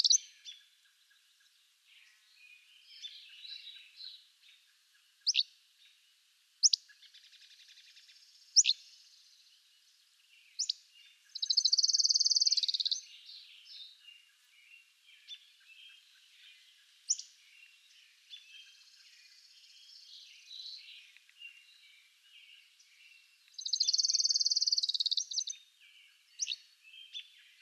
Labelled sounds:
Orange-crowned Warbler (Leiothlypis celata)
- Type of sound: song